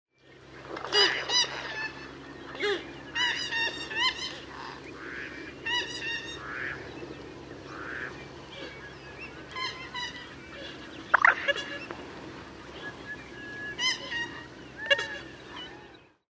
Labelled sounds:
Common Moorhen (Gallinula chloropus)
- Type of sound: call
- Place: Ladysmith area, Kwazulu-Natal, South Africa
- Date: 2014-10-27 10:00